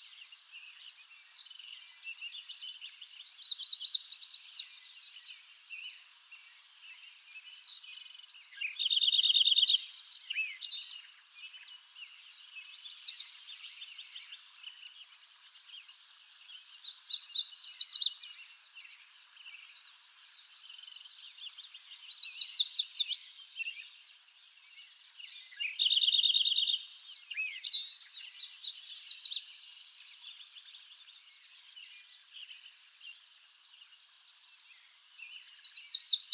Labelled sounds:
American Yellow Warbler (Setophaga aestiva)
- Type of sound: dawn song